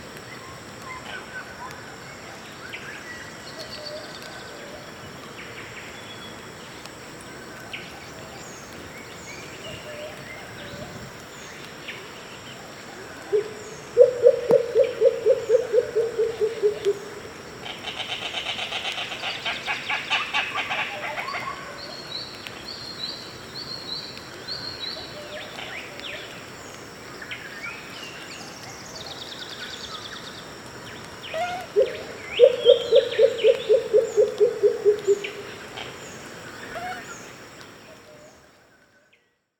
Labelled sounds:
Pheasant Coucal (Centropus phasianinus)
- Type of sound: song